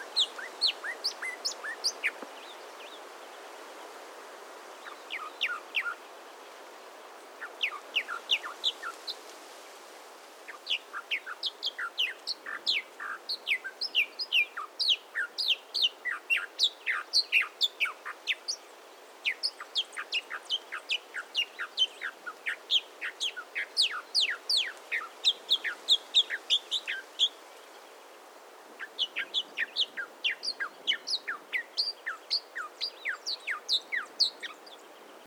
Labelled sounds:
Bahama Mockingbird (Mimus gundlachii)
- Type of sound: song